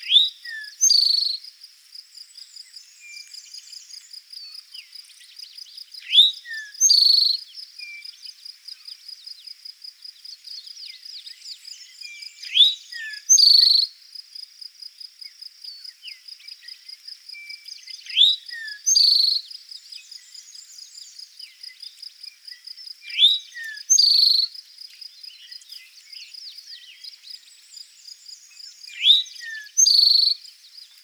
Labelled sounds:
Eastern Towhee (Pipilo erythrophthalmus)
- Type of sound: song